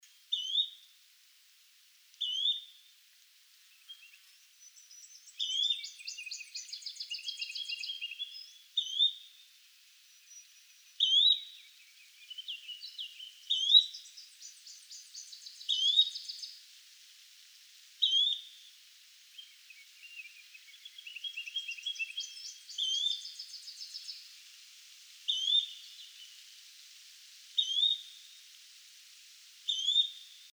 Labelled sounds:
Yellow-bellied Flycatcher (Empidonax flaviventris)
- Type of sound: call
- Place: Luyben Mainline Access Road, Liard Highway, British Columbia, Canada
- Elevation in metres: 500
- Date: 2014-06-15 14:25